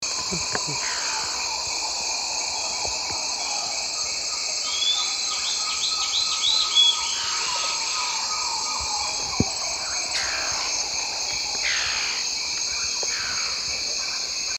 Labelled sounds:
Hairy-crested Antbird (Rhegmatorhina melanosticta)
- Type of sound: call, song
- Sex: female, male
- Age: adult, uncertain
- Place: Rio Javarí, AM. Reserva Natural Palmarí, Brazil
- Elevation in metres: 80
- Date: 2020-09-21 08:00